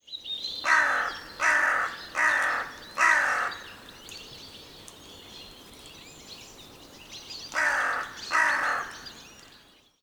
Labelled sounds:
Carrion Crow (Corvus corone)
- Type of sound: call
- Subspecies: corone
- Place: Roussayrolles, Tarn, Occitanie, France
- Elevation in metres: 440
- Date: 2017-03-11 13:30